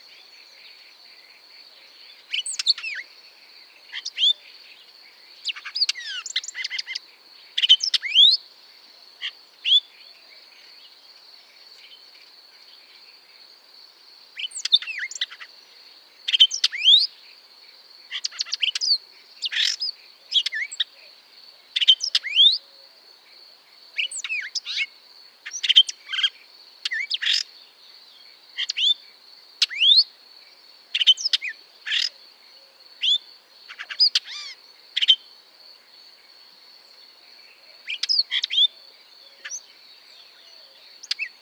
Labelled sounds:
Hooded Oriole (Icterus cucullatus)
- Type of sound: dawn song